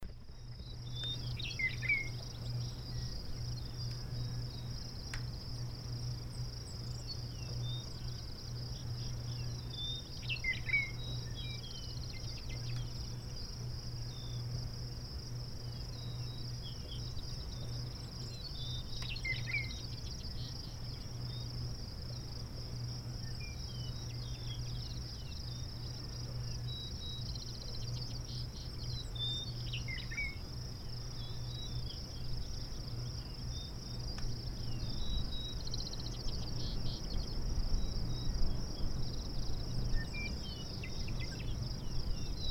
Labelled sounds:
Western Meadowlark (Sturnella neglecta)
- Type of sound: song
- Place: Kevin Rim, Toole County, Montana, United States
- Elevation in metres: 1200
- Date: 2015-05-30 10:48